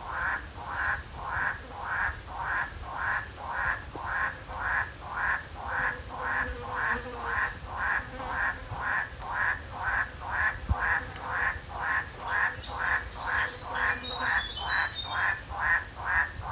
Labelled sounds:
Forbes's Forest Rail (Rallicula forbesi)
- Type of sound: song